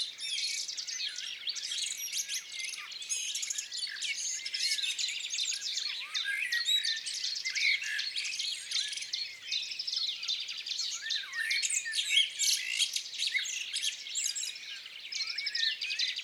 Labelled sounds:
Common Blackbird (Turdus merula)
- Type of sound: song